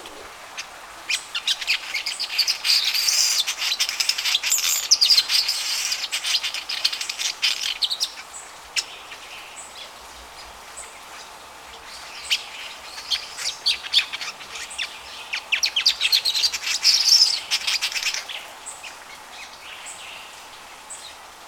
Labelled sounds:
Village Weaver (Ploceus cucullatus)
- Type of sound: song
- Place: Santo Domingo Botanical Gardens, Santo Domingo, Dominican Republic
- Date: 2012-03-17